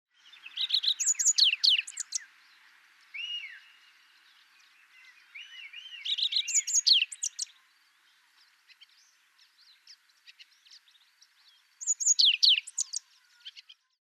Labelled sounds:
Streaky Seedeater (Crithagra striolata)
- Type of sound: song
- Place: Goba area, Ethiopia
- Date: 2015-12-09 17:30